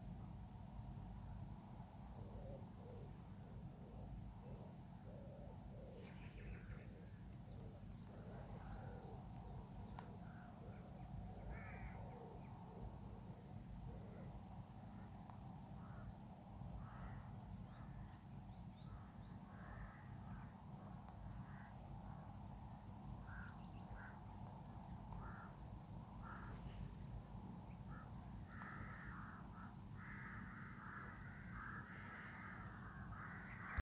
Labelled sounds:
Common Grasshopper Warbler (Locustella naevia)
- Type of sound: song